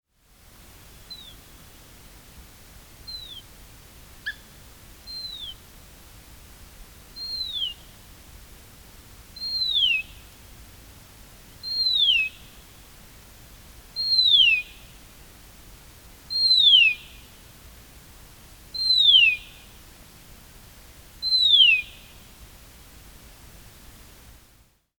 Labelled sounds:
Horsfield's Bronze Cuckoo (Chrysococcyx basalis)
- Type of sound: song
- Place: Paroo Darling National Park, New South Wales, Australia
- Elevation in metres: 120
- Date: 2021-10-02 02:30